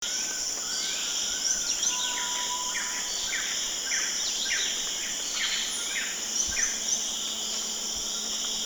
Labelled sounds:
White-throated Tinamou (Tinamus guttatus)
- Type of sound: song
- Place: Cujubim, Rondônia, Brazil
- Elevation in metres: 110
- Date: 2014-11-10 06:30
- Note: FCF1260 - Fonoteca Casa da Floresta